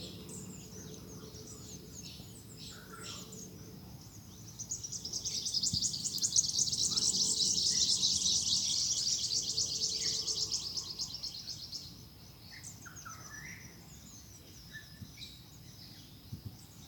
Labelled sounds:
Red-backed Fairywren (Malurus melanocephalus)
- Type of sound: song
- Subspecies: cruentatus
- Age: adult
- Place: Leanyer, City of Darwin, Northern Territory, Australia
- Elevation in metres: 10
- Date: 2022-10-16 07:05